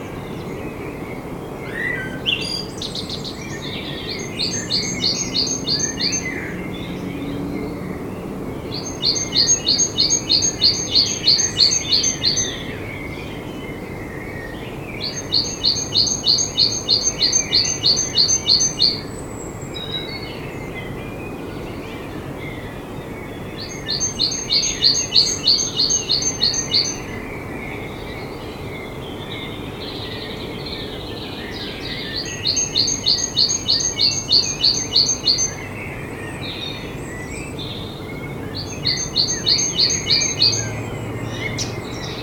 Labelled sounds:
Great Tit (Parus major)
- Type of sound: dawn song, song
- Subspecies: newtoni
- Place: Great Britain (near Shirley), West Midlands, England, United Kingdom
- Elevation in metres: 130
- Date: 2021-04-07 06:00
- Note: Male dawn song delivered each morning at nest site in suburban garden